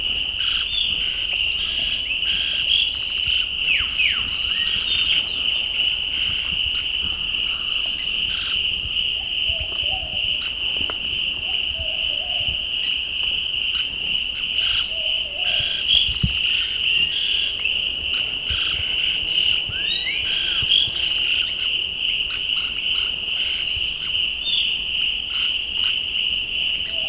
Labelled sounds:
Bronze-green Euphonia (Euphonia mesochrysa)
- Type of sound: call, song
- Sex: female, male
- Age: adult
- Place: Plataforma, San Martin, Peru
- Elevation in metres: 1600
- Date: 2022-11-09 07:00